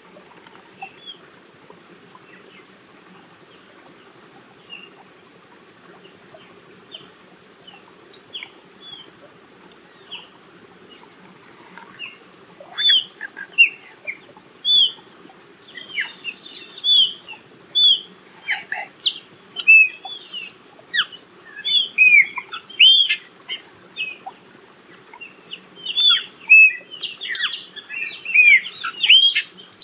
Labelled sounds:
Chopi Blackbird (Gnorimopsar chopi)
- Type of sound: song